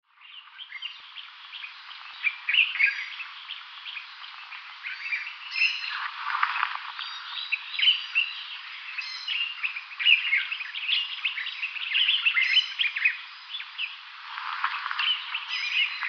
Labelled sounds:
Dark-capped Bulbul (Pycnonotus tricolor)
- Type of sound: call
- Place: Gwassi Hills, Kenya
- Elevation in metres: 2200
- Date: 2015-10-29 11:15